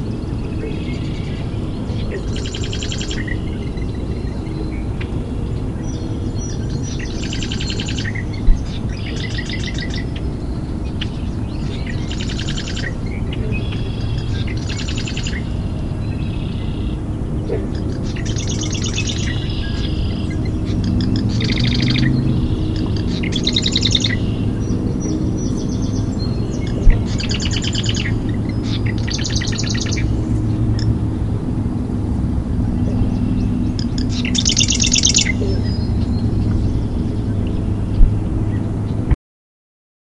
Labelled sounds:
Marsh Wren (Cistothorus palustris)
- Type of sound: song